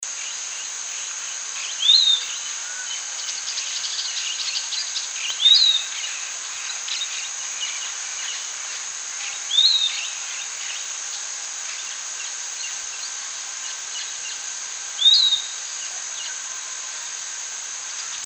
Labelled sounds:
Piratic Flycatcher (Legatus leucophaius)
- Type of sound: call
- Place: Sajta, Cochabamba, Bolivia
- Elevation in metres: 240
- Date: 1991-12-02 09:10